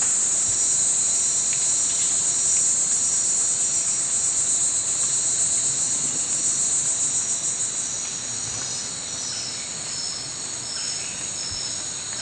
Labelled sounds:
Blue-crowned Manakin (Lepidothrix coronata)
- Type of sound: call